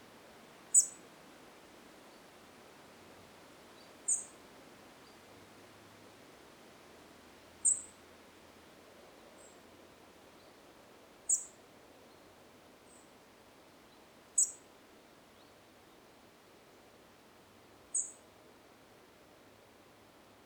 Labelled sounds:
European Robin (Erithacus rubecula)
- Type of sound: call
- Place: Vouillé, Vienne, Nouvelle-Aquitaine, France
- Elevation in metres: 140
- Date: 2020-09-25 15:00